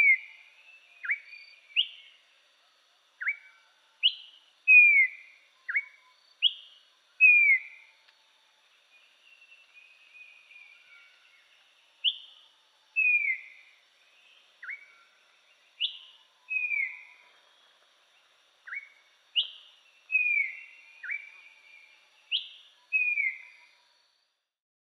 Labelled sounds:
Horsfield's Babbler (Malacocincla sepiaria)
- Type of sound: song